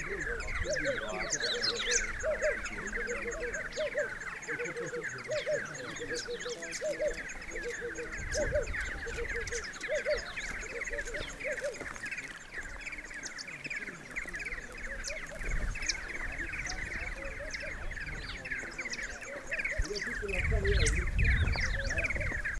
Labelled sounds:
Yellow-throated Seedeater (Crithagra flavigula)